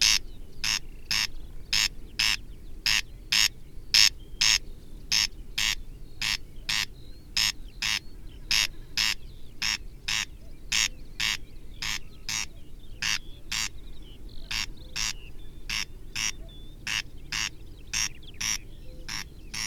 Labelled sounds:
Corn Crake (Crex crex)
- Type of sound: song